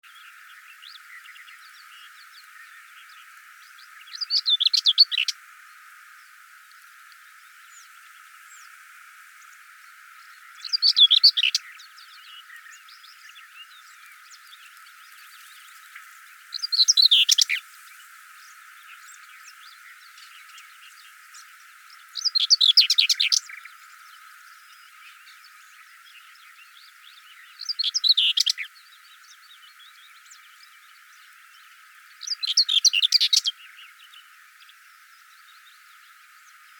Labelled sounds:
Common Whitethroat (Curruca communis)
- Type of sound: song
- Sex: male
- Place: Novocheboksarsk, gorod Novocheboksarsk, Chuvash Republic, Russian Federation
- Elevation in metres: 60
- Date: 2014-05-27 09:30